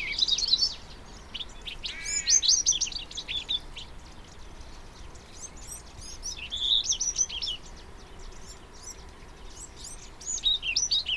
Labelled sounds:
Bewick's Wren (Thryomanes bewickii)